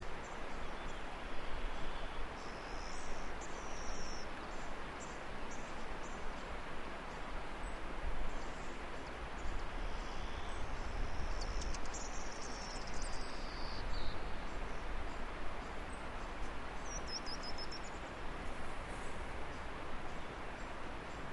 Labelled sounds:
Plain-colored Seedeater (Catamenia inornata)
- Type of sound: song
- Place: Encañada, Cajamarca, Peru
- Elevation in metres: 3200
- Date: 2011-05-12 10:15
- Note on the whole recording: wheezy song given from halfway up steep grassy hillside